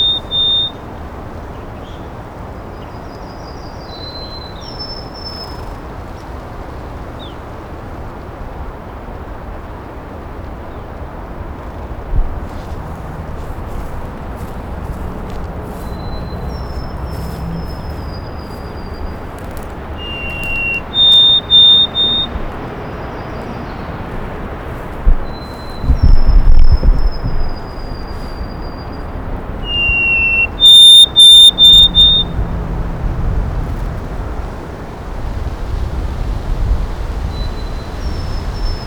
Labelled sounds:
White-throated Sparrow (Zonotrichia albicollis)
- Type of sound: song